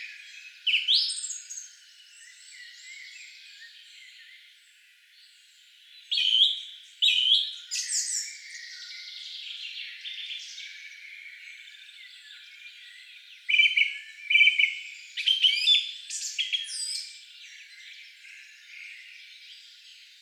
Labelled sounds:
Song Thrush (Turdus philomelos)
- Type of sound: song